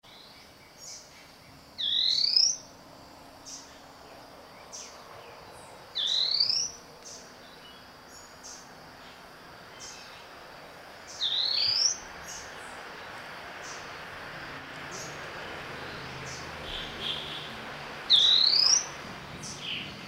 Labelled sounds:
Rufous-breasted Wren (Pheugopedius rutilus)
- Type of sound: call
- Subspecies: hyperythrus
- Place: Estación Biológica Las Cruces, San Vito de Coto Brus, Puntarenas, Costa Rica
- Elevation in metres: 1200
- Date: 2012-07-05
- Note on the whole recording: two birds moving about a palm with some thunder in the background